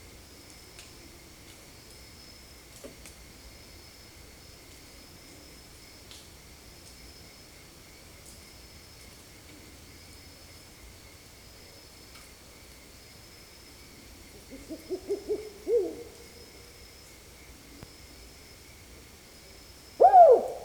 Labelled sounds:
Black-banded Owl (Strix huhula)